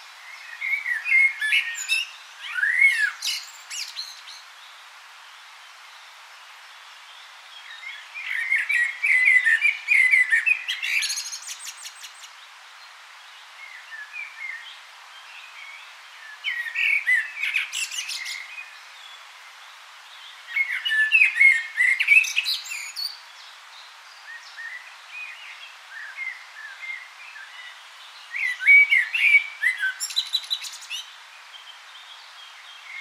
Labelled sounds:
Common Blackbird (Turdus merula)
- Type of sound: song